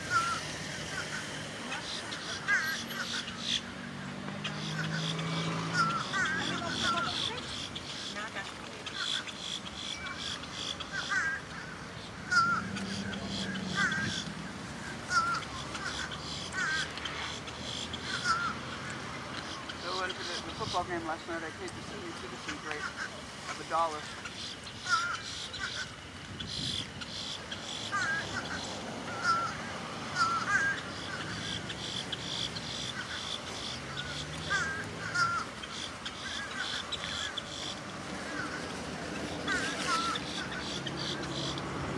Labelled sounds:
Boat-tailed Grackle (Quiscalus major)
- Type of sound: song
- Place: Keyport, Monmouth County, New Jersey, United States
- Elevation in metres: 0
- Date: 2019-10-12 01:30
- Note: Long Song